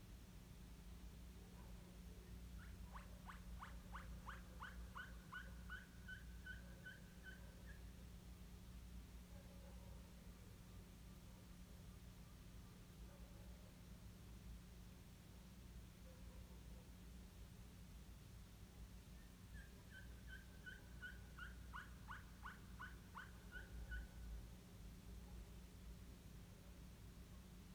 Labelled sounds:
Ferruginous Pygmy Owl (Glaucidium brasilianum)